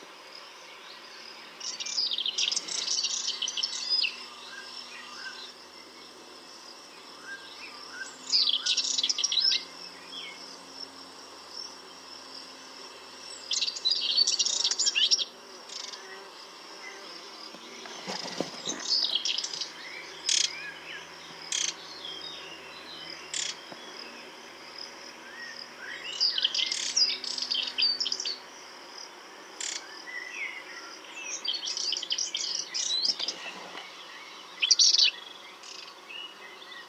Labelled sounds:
Moltoni's Warbler (Curruca subalpina)
- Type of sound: song
- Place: Ville-di-Pietrabugno, Haute-Corse, Corse, France
- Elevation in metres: 320
- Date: 2019-04-17 07:00